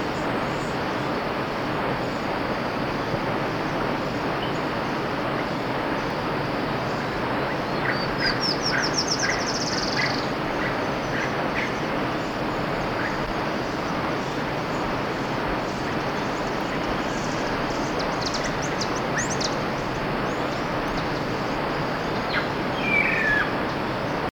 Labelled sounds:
Yellow-rumped Antwren (Euchrepomis sharpei)
- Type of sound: song